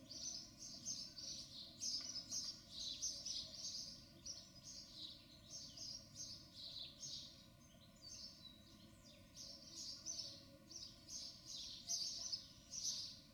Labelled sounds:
House Sparrow (Passer domesticus)